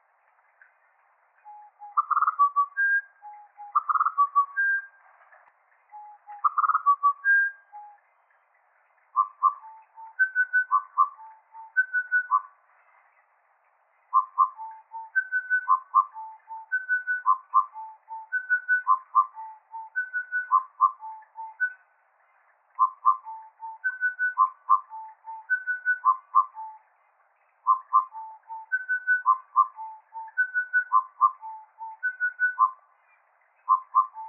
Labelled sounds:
Song Wren (Cyphorhinus phaeocephalus)
- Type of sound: song
- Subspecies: phaeocephalus
- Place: Luis Vargas Torres (Cab. en Playa de Oro) (near Playa de Oro), Eloy Alfaro, Esmeraldas, Ecuador
- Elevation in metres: 90
- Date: 2019-11-07 15:00